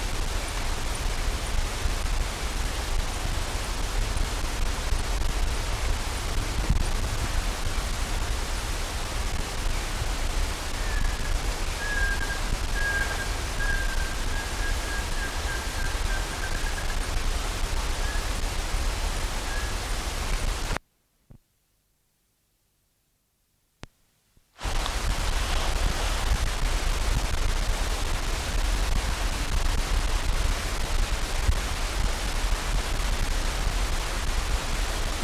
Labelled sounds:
Andean Pygmy Owl (Glaucidium jardinii)
- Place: Quebrada San José, Colombia
- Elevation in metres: 2600
- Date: 1998-07-15